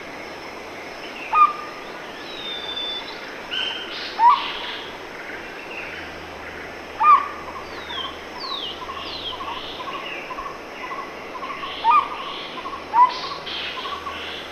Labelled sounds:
Green-eared Barbet (Psilopogon faiostrictus)
- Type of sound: call